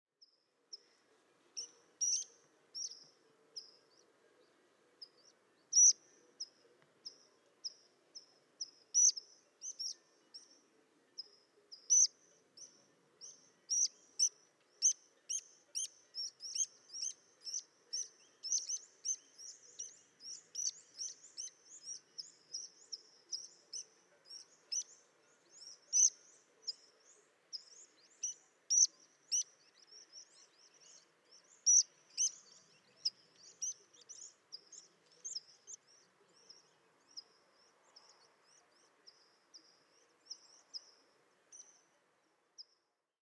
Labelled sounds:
Water Pipit (Anthus spinoletta)
- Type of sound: alarm call
- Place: Arrondissement d'Oloron-Sainte-Marie (near Frontera del Portalet), Huesca, Aragón, Spain
- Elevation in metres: 1800
- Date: 2021-07-31 17:30